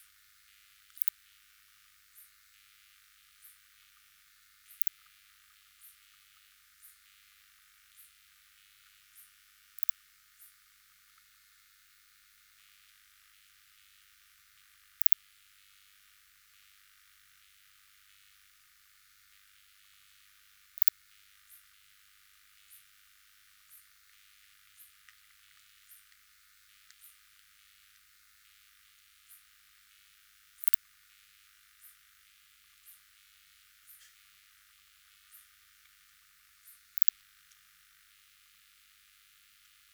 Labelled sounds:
Dodecanese Bright Bush-cricket (Poecilimon deplanatus)
- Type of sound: calling song